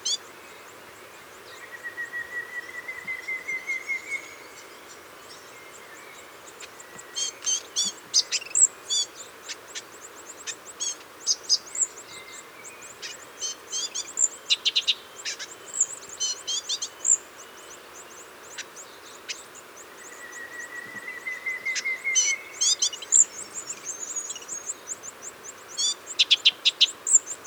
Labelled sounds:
Tasmanian Thornbill (Acanthiza ewingii)
- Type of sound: call